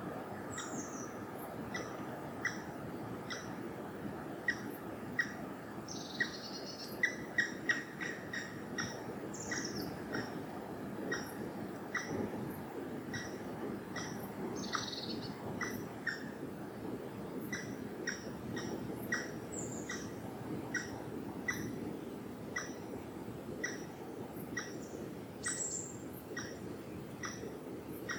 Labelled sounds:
Grey-headed Woodpecker (Picus canus)